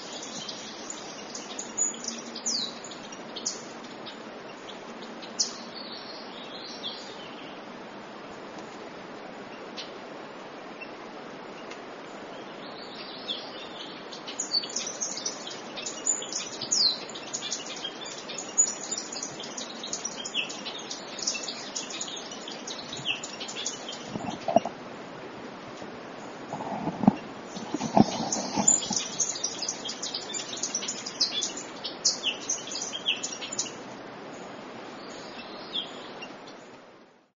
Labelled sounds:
Golden-rumped Euphonia (Chlorophonia cyanocephala)